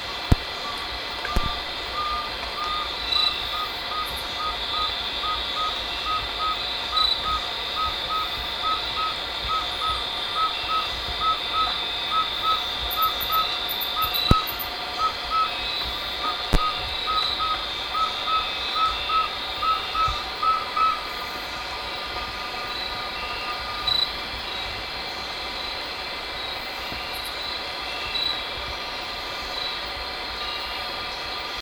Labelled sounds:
Cloud-forest Pygmy Owl (Glaucidium nubicola)
- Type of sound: song